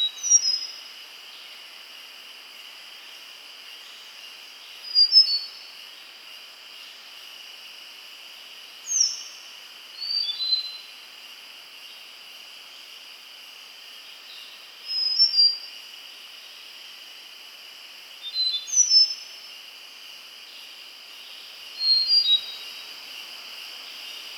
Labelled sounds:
Bornean Blue Flycatcher (Cyornis superbus)
- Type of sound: song